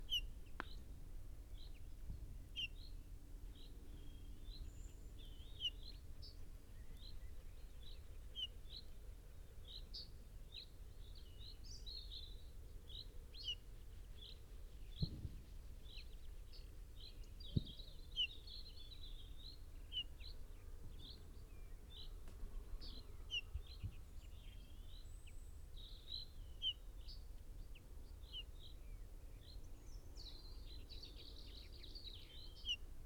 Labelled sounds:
Eurasian Bullfinch (Pyrrhula pyrrhula)
- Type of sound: call
- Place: Ryedale District (near West Lutton), North Yorkshire, England, United Kingdom
- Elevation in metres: 100
- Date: 2016-03-13 07:35